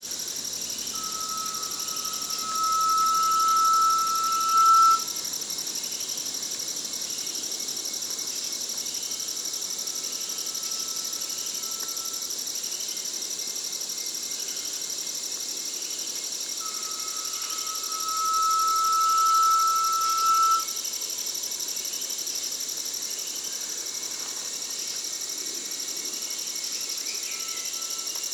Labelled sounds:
Black-crowned Pitta (Erythropitta ussheri)
- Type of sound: song
- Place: Borneo Rainforest Lodge, Danum Valley, Sabah, Borneo, Malaysia
- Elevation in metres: 150
- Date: 2013-12-25 09:17